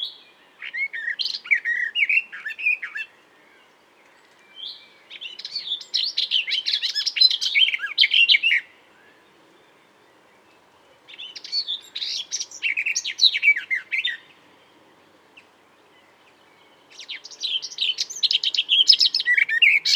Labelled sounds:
Garden Warbler (Sylvia borin)
- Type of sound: song